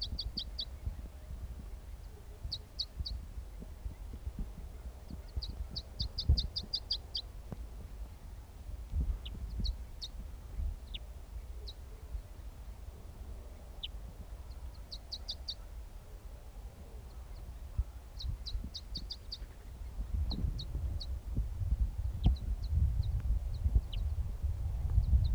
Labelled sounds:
Long-tailed Widowbird (Euplectes progne)
- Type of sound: call